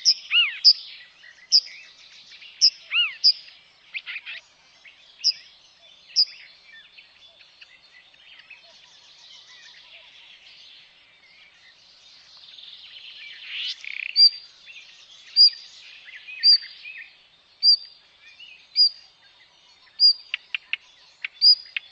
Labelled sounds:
Marsh Warbler (Acrocephalus palustris)
- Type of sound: song